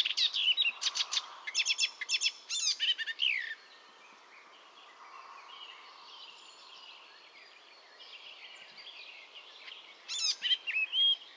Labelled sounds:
Icterine Warbler (Hippolais icterina)